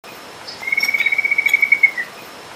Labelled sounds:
Black-capped Antwren (Herpsilochmus atricapillus)
- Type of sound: song
- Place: Porto Franco, Maranhão Ecopousada Brasil, Brazil
- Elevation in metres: 280
- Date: 2018-07-16 8:52